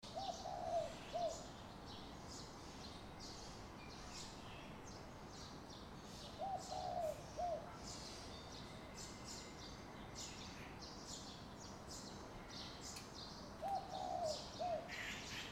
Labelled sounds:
Spotted Dove (Spilopelia chinensis)
- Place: Beijing, Beijing Shi, China
- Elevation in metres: 40
- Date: 2021-07-21 05:00